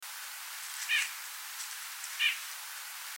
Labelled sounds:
White-breasted Nuthatch (Sitta carolinensis)
- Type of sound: call
- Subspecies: carolinensis
- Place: Lamar, Prowers County, Colorado, United States
- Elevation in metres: 1100
- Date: 2015-02-20 09:49